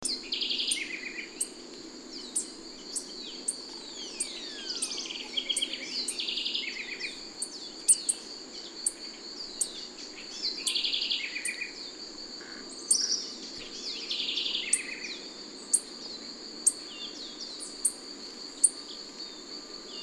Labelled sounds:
Purple Honeycreeper (Cyanerpes caeruleus)
- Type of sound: call
- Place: Barinitas, Bolivar, Barinas, Venezuela
- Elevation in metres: 1400
- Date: 2009-02-18 17:00